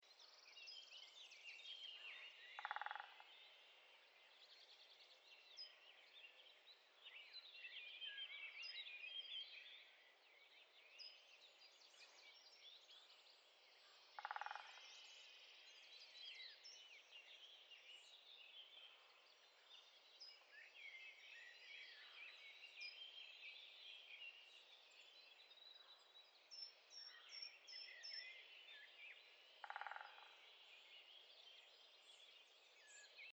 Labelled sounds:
Great Spotted Woodpecker (Dendrocopos major)
- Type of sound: drumming
- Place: Tierras Altas (near San Pedro Manrique), Soria, Castile and León, Spain
- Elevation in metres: 1100
- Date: 2014-05-21 07:00
- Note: Recorded in a wooded valley. The bird I am trying to identify is the bird with sporadic, almost percussive calls. Thanks!